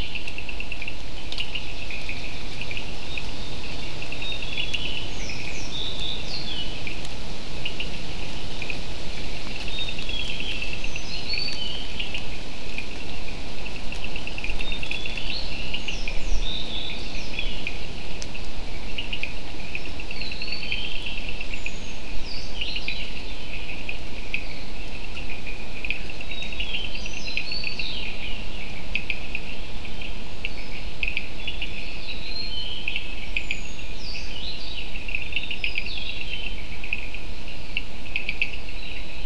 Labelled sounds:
White-bellied Blue Robin (Sholicola albiventris)
- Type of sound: song